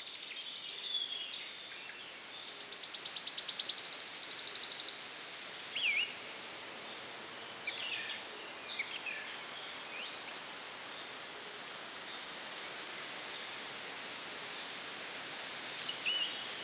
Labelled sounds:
Wood Warbler (Phylloscopus sibilatrix)
- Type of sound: song